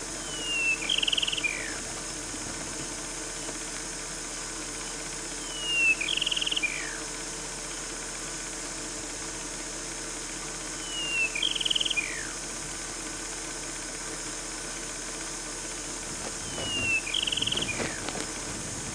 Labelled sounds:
African Rock Pipit (Anthus crenatus)
- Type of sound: song